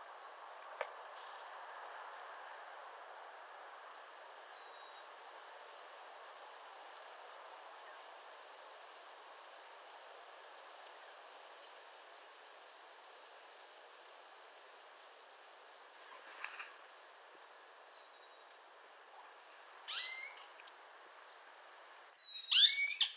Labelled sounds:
Eared Quetzal (Euptilotis neoxenus)